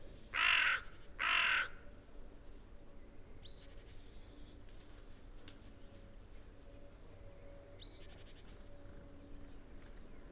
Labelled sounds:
Hooded Crow (Corvus cornix)
- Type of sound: call
- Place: Dervaig, Argyll and Bute, Scotland, United Kingdom
- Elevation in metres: 10
- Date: 2015-04-13 07:26
- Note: Hooded crow call ... not filtered ... parabolic